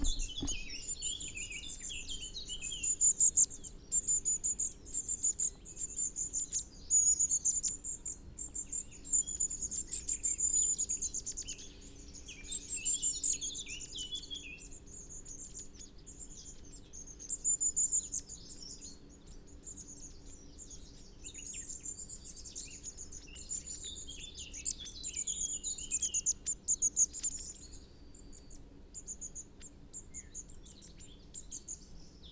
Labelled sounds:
Long-tailed Tit (Aegithalos caudatus)
- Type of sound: begging call, call, flight call
- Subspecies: rosaceus
- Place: Ryedale District, (near Weaverthorpe), North Yorkshire, England, United Kingdom
- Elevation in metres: 100
- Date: 2021-05-25 07:04